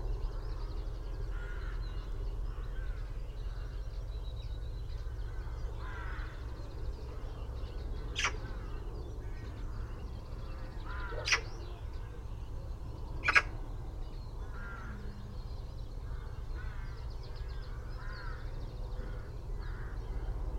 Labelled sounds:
Eurasian Magpie (Pica pica)
- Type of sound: call